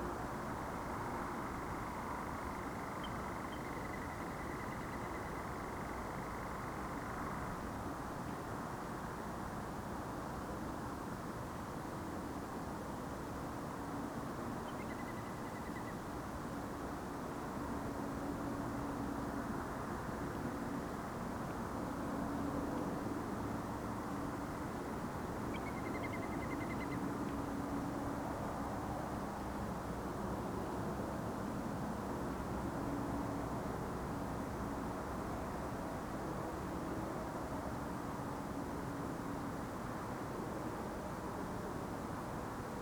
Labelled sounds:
Little Grebe (Tachybaptus ruficollis)
- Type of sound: nocturnal flight call